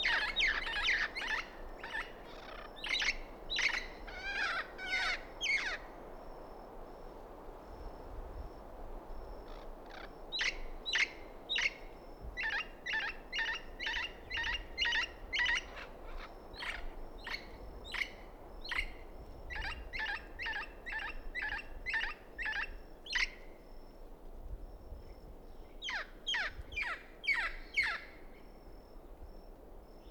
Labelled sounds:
Red-lored Amazon (Amazona autumnalis)